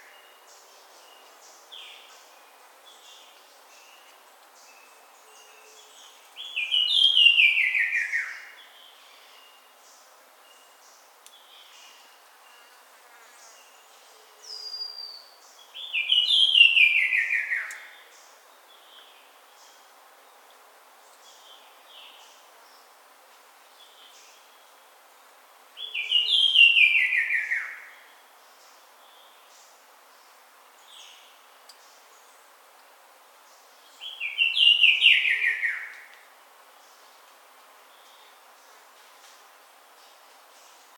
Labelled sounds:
Sumichrast's Wren (Hylorchilus sumichrasti)
- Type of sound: song